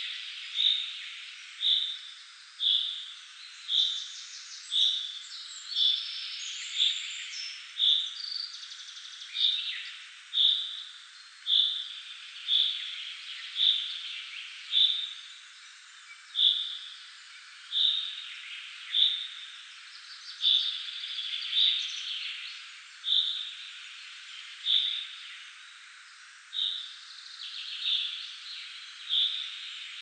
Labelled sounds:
Common Chaffinch (Fringilla coelebs)